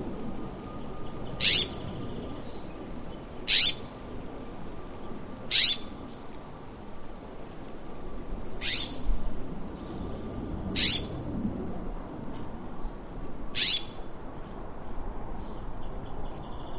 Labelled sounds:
California Scrub Jay (Aphelocoma californica)
- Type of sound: call